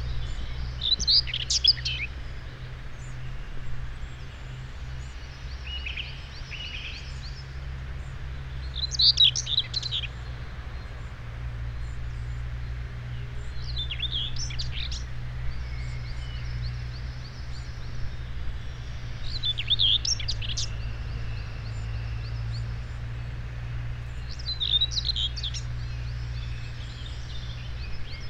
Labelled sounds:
Common Whitethroat (Curruca communis)